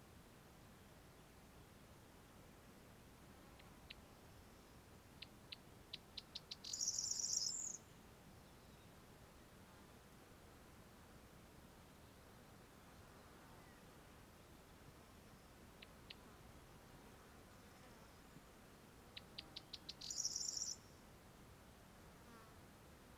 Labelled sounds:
Corn Bunting (Emberiza calandra)
- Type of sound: song